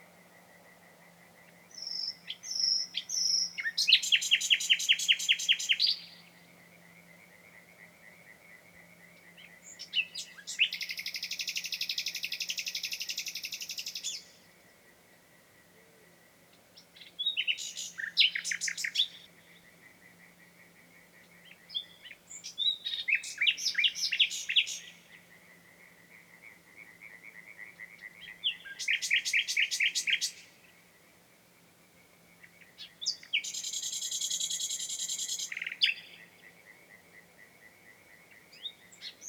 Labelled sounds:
Common Nightingale (Luscinia megarhynchos)
- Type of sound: song